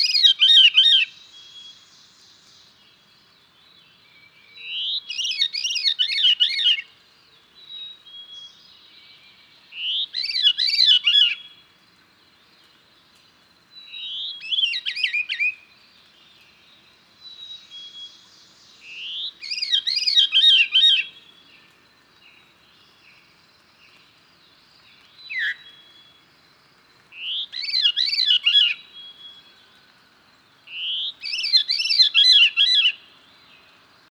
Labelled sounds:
Veery (Catharus fuscescens)
- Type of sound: song